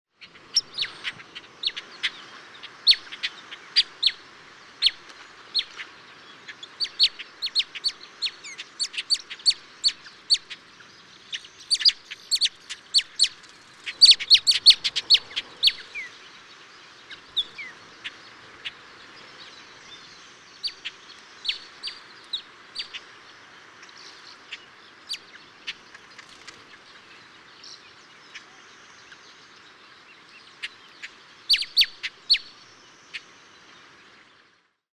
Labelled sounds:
Village Weaver (Ploceus cucullatus)
- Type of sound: call
- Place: Pirang, Kombo East, West Coast Region, Gambia
- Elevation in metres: 0
- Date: 2018-06-17 17:00
- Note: Calls of a group of several males